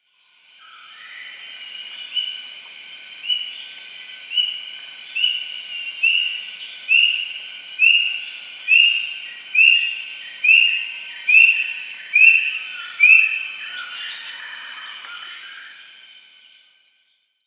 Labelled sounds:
Rusty-breasted Cuckoo (Cacomantis sepulcralis)
- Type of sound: song
- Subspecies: sepulcralis
- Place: Kubah National Park, near Kuching, Sarawak, Malaysia
- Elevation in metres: 300
- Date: 2014-05-22 07:30